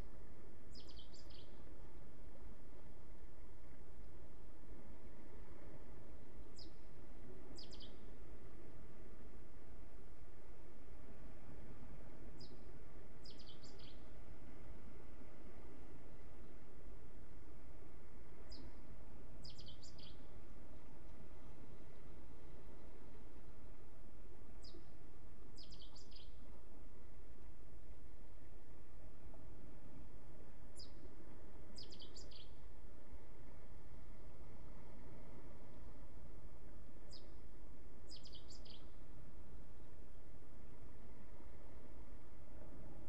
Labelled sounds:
Cetti's Warbler (Cettia cetti)
- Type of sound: song